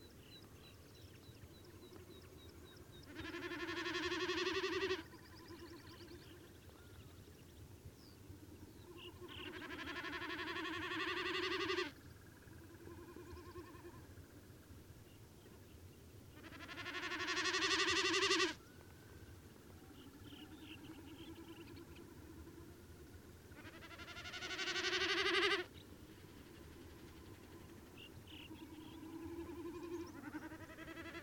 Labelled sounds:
Common Snipe (Gallinago gallinago)
- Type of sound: winnowing sound